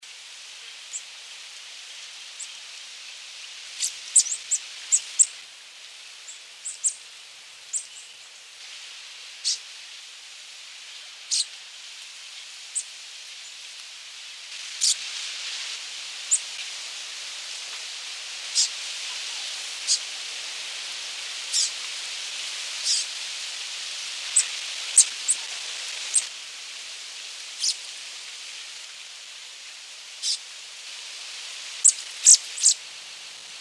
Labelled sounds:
Red-legged Honeycreeper (Cyanerpes cyaneus)
- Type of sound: call
- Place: Rio Sucuriú, Três Lagoas, Mato Grosso do Sul, Brazil
- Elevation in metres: 290
- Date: 2019-07-21 9:30
- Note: DCB 762-6